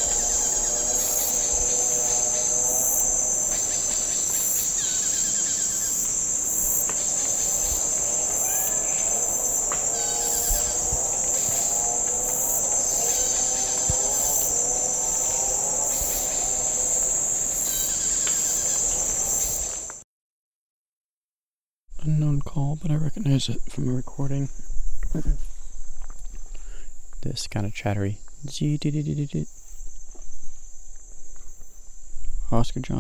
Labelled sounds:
Ashy Tailorbird (Orthotomus ruficeps)
- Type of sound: call